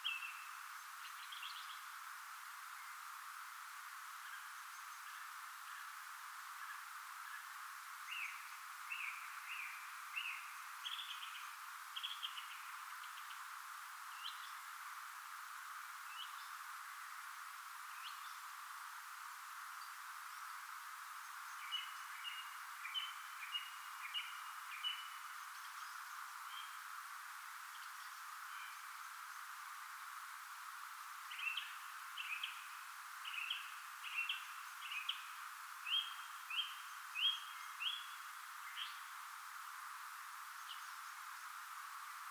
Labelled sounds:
Song Thrush (Turdus philomelos)
- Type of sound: song